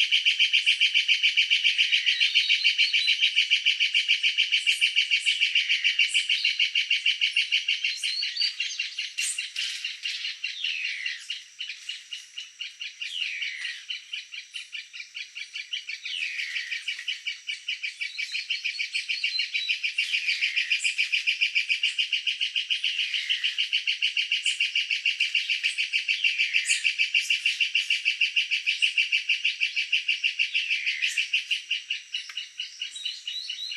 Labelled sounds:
Tawny-winged Woodcreeper (Dendrocincla anabatina)
- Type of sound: song